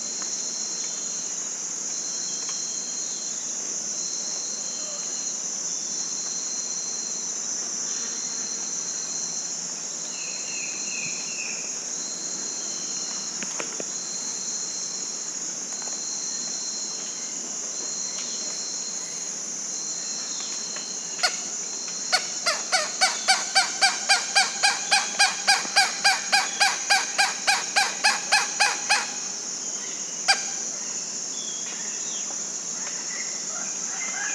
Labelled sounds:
Bicolored Hawk (Accipiter bicolor)
- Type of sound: call